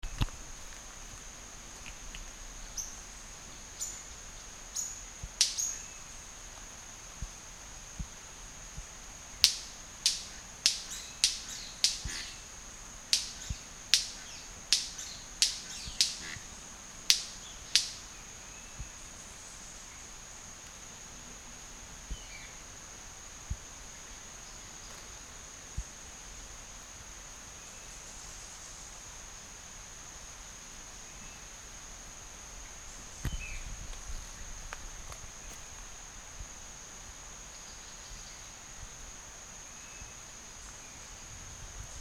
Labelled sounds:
Golden-collared Manakin (Manacus vitellinus)
- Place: Bosques de Quebrada Sinifana, Colombia
- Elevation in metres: 650
- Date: 2023-06-08 11:30